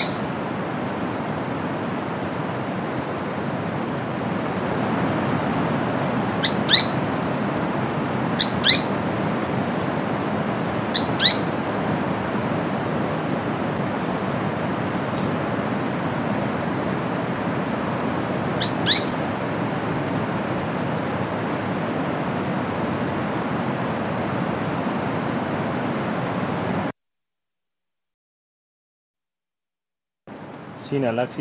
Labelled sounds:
Azara's Spinetail (Synallaxis azarae)